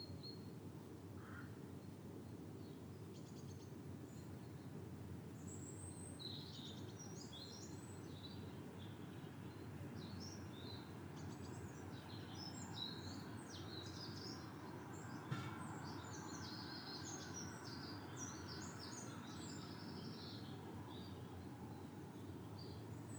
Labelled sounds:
Eurasian Blue Tit (Cyanistes caeruleus)
- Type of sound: call